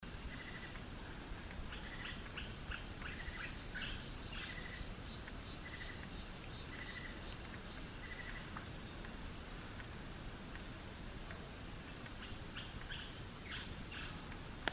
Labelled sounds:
Ferruginous Pygmy Owl (Glaucidium brasilianum)
- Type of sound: call, song
- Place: Rancho Cielito, Tamaulipas, Mexico
- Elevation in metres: 140
- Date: 1991-08-01
- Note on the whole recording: Chirp series followed by song